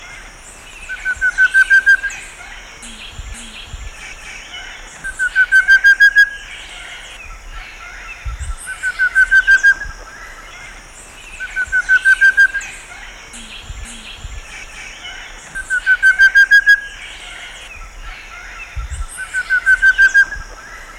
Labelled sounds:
Thicket Antpitta (Hylopezus dives)
- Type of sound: song
- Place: Darien Cana 600 -, Panama
- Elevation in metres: 1700
- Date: 1995-04-15 07:00